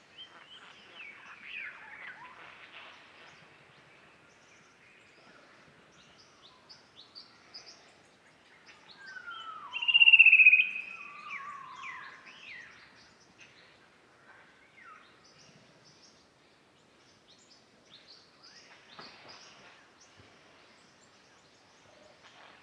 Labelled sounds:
Fan-tailed Cuckoo (Cacomantis flabelliformis)
- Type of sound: song